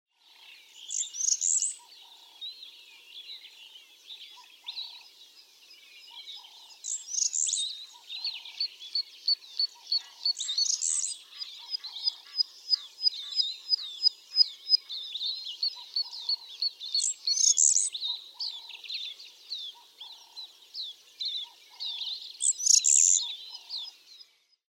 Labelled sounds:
Fiscal Flycatcher (Melaenornis silens)
- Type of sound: song
- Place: South of Swellendam, Western Cape, South Africa
- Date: 2017-09-27 07:30